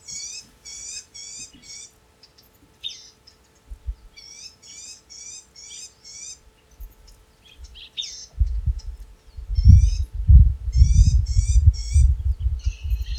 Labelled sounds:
Lazy Cisticola (Cisticola aberrans)
- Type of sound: call
- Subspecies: aberrans
- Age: adult
- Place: Thembisile Hani Local Municipality (near Die Bron Vakansiedorp), Nkangala, Mpumalanga, South Africa
- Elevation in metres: 1200
- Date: 2021-03-10 10:20